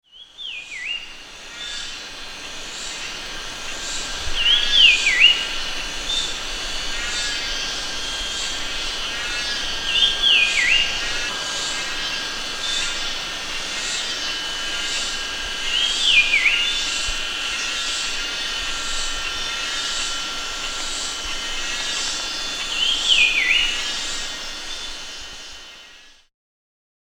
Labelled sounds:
Rufous-backed Sibia (Leioptila annectens)
- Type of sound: song
- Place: Lo Xo pass, Vietnam
- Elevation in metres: 1600